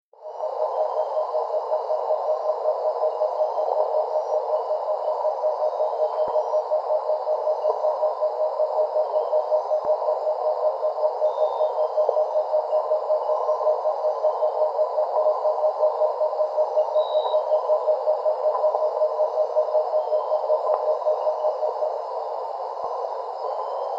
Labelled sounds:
Tawny-bellied Screech Owl (Megascops watsonii)